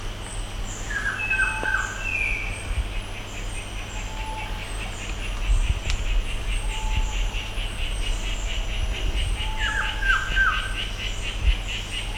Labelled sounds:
Collared Trogon (Trogon collaris)
- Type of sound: song
- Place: Bilsa Research Station, Ecuador
- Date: 2002-09-08 09:15
- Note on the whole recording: Perch height 15 m. Distance to mike: 20 m. five bursts of males song. Habitat: Evergreen foothill forest. Ref: EC05A153